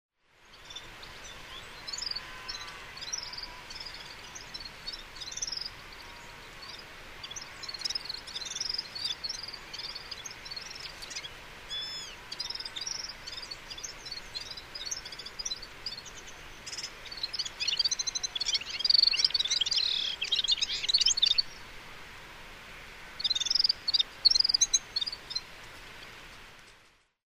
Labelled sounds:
Red-fronted Serin (Serinus pusillus)
- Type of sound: call
- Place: Jeti-Öguz area, Kyrgyzstan
- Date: 2023-05-20 15:00